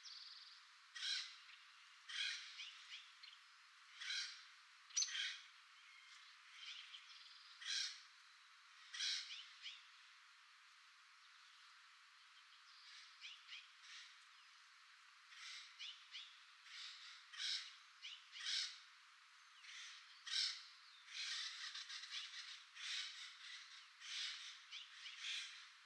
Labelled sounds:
Acorn Woodpecker (Melanerpes formicivorus)
- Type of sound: call